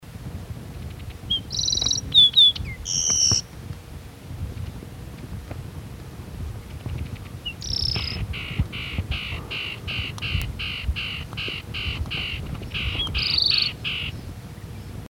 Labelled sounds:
Grass Wren (Cistothorus platensis)
- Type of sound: duet
- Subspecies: aequatorialis
- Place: Imbabura: Intag: Laguna Cuicocha-Apuela road, Ecuador
- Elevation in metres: 3250
- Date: 1995-01-07 07:00